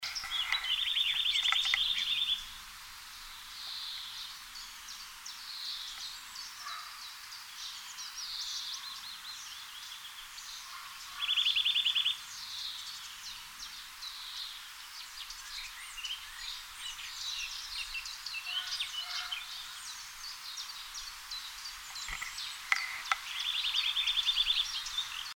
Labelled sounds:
Eurasian Nuthatch (Sitta europaea)
- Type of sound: song
- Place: Meadow Nannhofen, Oberbayern, Bayern, Germany
- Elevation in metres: 550
- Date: 2017-04-29 18:00